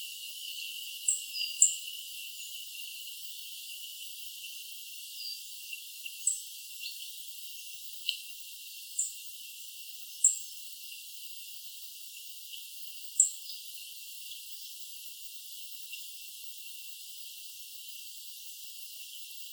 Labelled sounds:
Song Thrush (Turdus philomelos)
- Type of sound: call